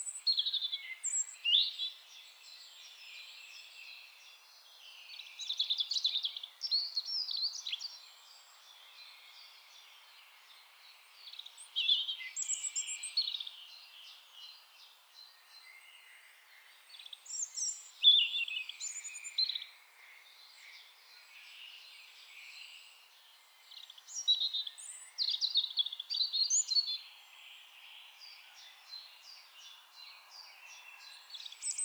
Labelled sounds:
European Robin (Erithacus rubecula)
- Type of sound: song